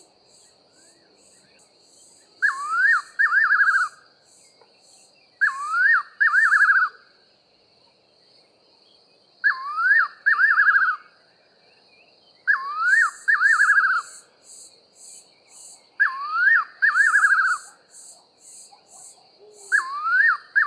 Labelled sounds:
Fiery-necked Nightjar (Caprimulgus pectoralis)
- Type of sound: song
- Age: adult
- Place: 12 Willeton Road (near Makhanda), Western District, Eastern Cape, South Africa
- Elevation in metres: 600
- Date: 2022-03-11 05:00
- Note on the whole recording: Nightjar heard calling from the top of a tree in a suburb just before the dawn chorus started. Crickets are chirping softly in the background